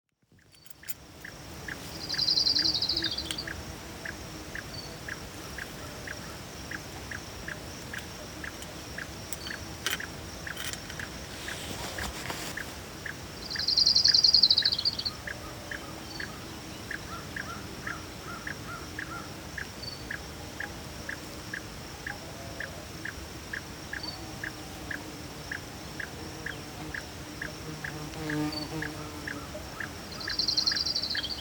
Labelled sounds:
Orange-crowned Warbler (Leiothlypis celata)
- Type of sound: song
- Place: Meeker, Rio Blanco County, Colorado, United States
- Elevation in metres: 2400
- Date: 2006-11-22 19:34